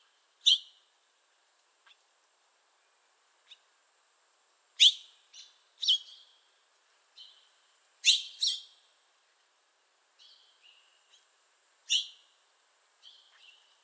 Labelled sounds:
Mexican Jay (Aphelocoma wollweberi)
- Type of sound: call